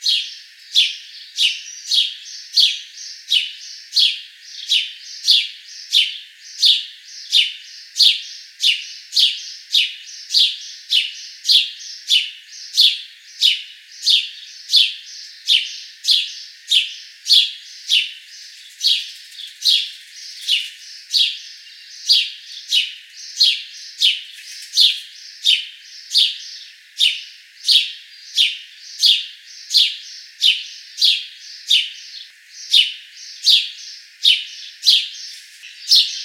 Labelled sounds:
House Sparrow (Passer domesticus)
- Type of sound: song